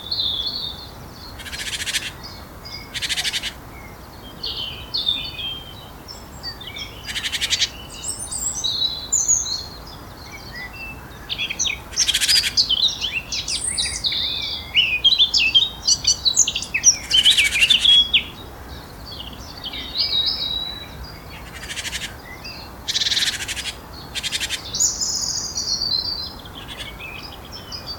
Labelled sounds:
Great Tit (Parus major)
- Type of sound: call
- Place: Geel, Antwerpen, Vlaanderen, Belgium
- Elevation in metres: 20
- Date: 2017-03-31 08:00
- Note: Both male and female in breeding territory (halfwood nearby ponds) at a distance of about 10meters. More than half an hour after sunset, bright sunshiny morning